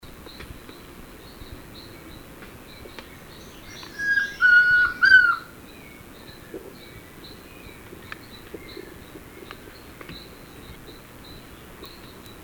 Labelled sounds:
Chestnut-crowned Antpitta (Grallaria ruficapilla)
- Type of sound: call, song
- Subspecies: connectens
- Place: Loja: Celica mts: E Alamor: Tierra Colorada, Ecuador
- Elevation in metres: 1650
- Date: 1991-02-10